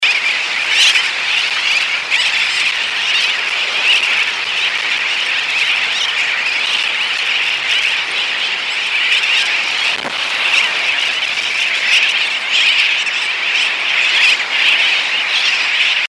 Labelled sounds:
Sooty Tern (Onychoprion fuscatus)
- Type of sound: call
- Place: Dry Tortugas National Park, Florida, United States
- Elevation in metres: 0
- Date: 2013-04-10 10:30
- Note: The huge cacophony of the Sooty Tern colony on Bush Key